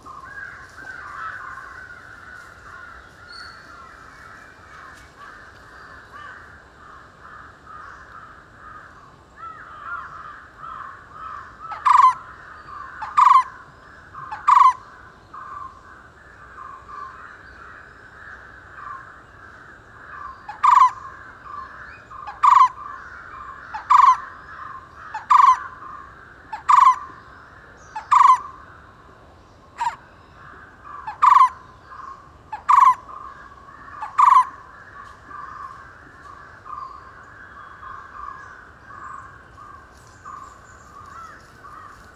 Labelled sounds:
White-cheeked Barbet (Psilopogon viridis)